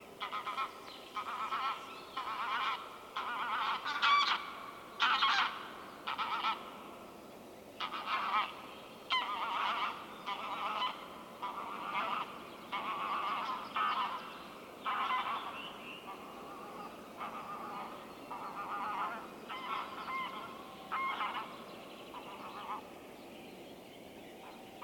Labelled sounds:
Greylag Goose (Anser anser)
- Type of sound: flight call
- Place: Gmina Rydzyna (near Tarnowałąka), leszczyński, Greater Poland Voivodeship, Poland
- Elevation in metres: 90
- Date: 2022-04-19 06:50
- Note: Edge of a small ash - alder forest in a flooded meadows. Pair in flight. No edit. Recorder Zoom H5 + Sennheiser MKE 600